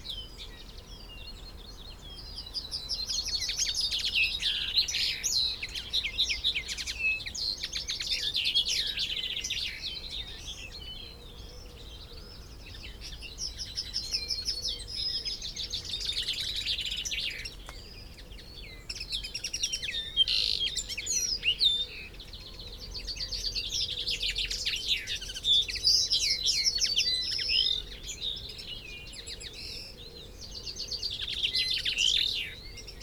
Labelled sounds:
Common Chaffinch (Fringilla coelebs)
- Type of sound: song